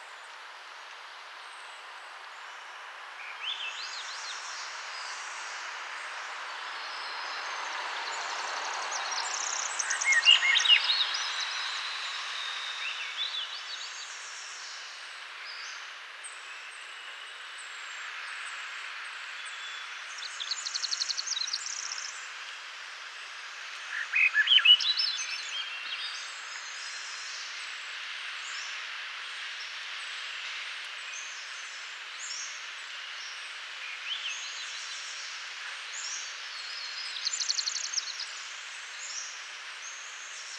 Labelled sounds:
Swainson's Thrush (Catharus ustulatus)